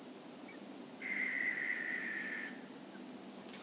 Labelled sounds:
Western Barn Owl (Tyto alba)
- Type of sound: call, flight call, nocturnal flight call
- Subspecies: alba
- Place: Knott End-on-Sea, Fylde, Lancashire, England, United Kingdom
- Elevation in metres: 0
- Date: 2019-09-17 21:35